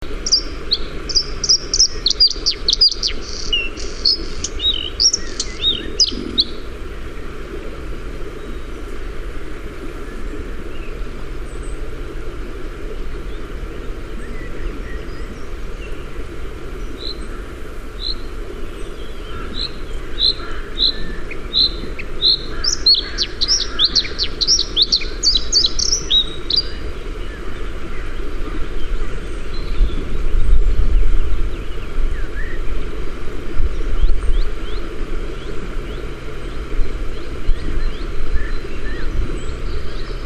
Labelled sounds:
Bluethroat (Luscinia svecica)
- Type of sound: song
- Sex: male
- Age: adult
- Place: Fretterans, Saône-et-Loire, Bourgogne-Franche-Comté, France
- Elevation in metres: 180
- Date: 2021-04-08 10:00